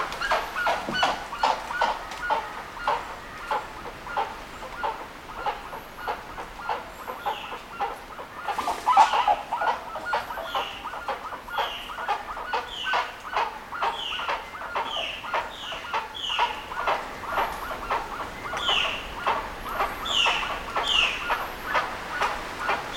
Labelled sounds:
Spix's Guan (Penelope jacquacu)
- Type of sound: call